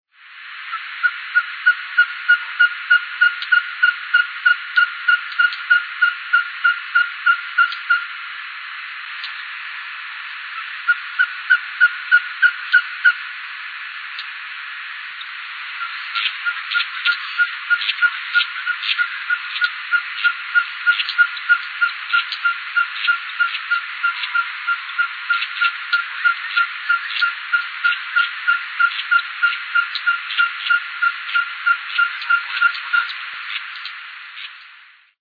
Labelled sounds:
Austral Pygmy Owl (Glaucidium nana)
- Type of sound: song
- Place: PN Tierra del Fuego, Tierra del Fuego, Argentina
- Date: 2000-11-21